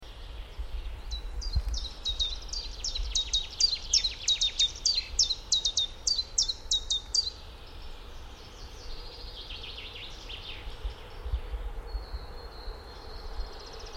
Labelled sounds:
Common Chiffchaff (Phylloscopus collybita)
- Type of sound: song, untypical song
- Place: Krasne/Leśniczówka (966) (near Woronicze), białostocki, Podlaskie Voivodeship, Poland
- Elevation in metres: 130
- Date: 2013-05-10 09:00